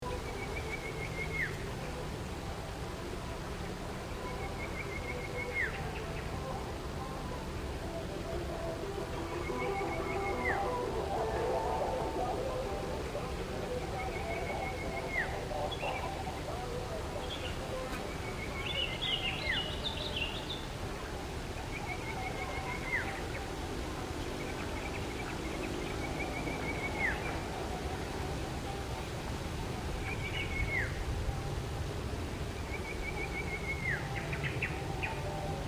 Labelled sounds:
Common Iora (Aegithina tiphia)
- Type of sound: song
- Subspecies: scapularis
- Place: Sawangan, Bali, Indonesia
- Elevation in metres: 60
- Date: 2012-10-21 15:00